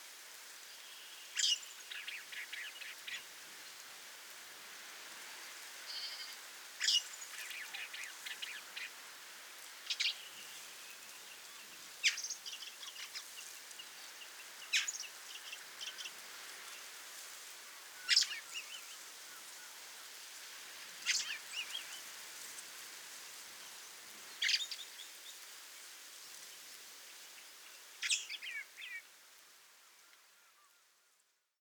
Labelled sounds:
Ring Ouzel (Turdus torquatus)